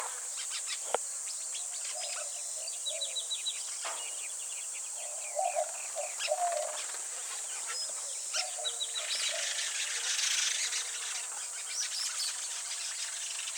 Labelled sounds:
Canyon Towhee (Melozone fusca)
- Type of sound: call
- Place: White Sands, Doña Ana County, New Mexico, United States
- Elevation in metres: 1700
- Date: 2022-07-11 08:19